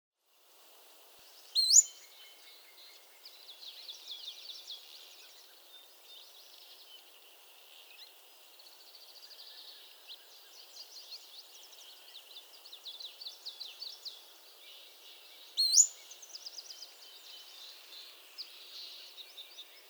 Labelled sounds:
Pacific-slope Flycatcher (Empidonax difficilis)
- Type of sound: call
- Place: Bird and Butterfly Garden, Tijuana River Valley Regional Park, San Diego Co, California, United States
- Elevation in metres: 10
- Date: 2013-04-16 09:00